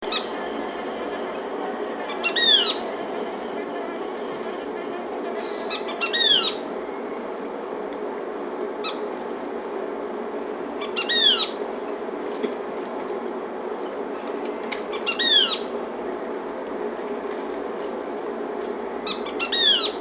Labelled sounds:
Chestnut-breasted Chlorophonia (Chlorophonia pyrrhophrys)
- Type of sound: alarm call
- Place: Reserva Tapichalaca, Zamora Chinchipe, Ecuador
- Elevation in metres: 2500
- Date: 2000-11-07 09:00